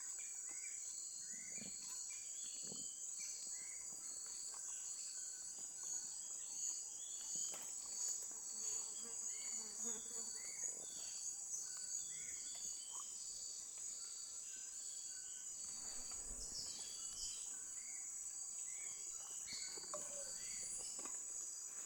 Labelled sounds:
White-fronted Manakin (Lepidothrix serena)
- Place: Mari Mari, Presidente Figueiredo, Amazonas, Brazil
- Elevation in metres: 160
- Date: 2020-12-24 09:00